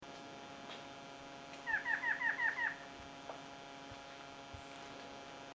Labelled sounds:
Variable Antshrike (Thamnophilus caerulescens)
- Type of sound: song
- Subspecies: caerulescens
- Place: São José dos Campos, São Paulo, Brazil
- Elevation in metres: 750
- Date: 2020-06-02 07:30